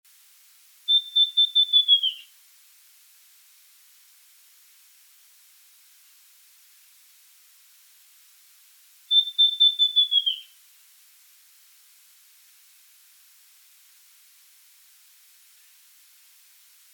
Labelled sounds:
Southern Chestnut-tailed Antbird (Sciaphylax hemimelaena)
- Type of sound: song
- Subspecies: hemimelaena
- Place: Machariapo Valley between Sepia and Sipla, Franz Tamayo, Bolivia
- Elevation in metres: 800
- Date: 2023-10-25 10:44